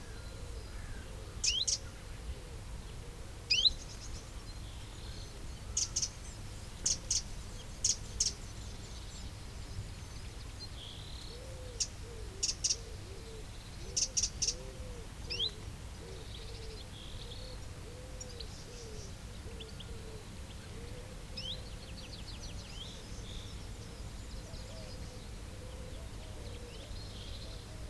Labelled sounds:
Common Chiffchaff (Phylloscopus collybita)
- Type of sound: call, song
- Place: Ryedale District (near Helperthorpe), North Yorkshire, England, United Kingdom
- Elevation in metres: 80
- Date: 2016-07-17 05:40